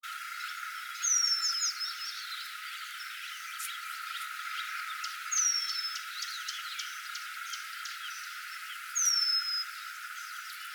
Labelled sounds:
Eurasian Penduline Tit (Remiz pendulinus)
- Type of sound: call
- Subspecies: pendulinus
- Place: Novocheboksarsk, gorod Novocheboksarsk, Chuvashia, Russian Federation
- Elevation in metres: 80
- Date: 2014-05-27 09:30